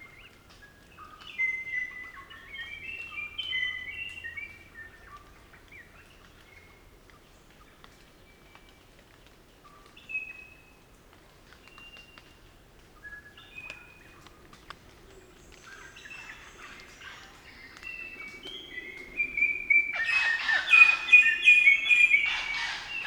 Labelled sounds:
Crimson Rosella (Platycercus elegans)